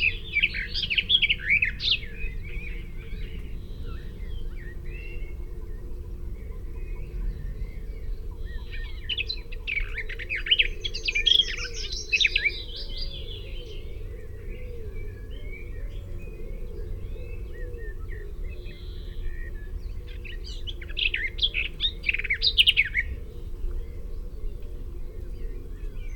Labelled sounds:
Garden Warbler (Sylvia borin)
- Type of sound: song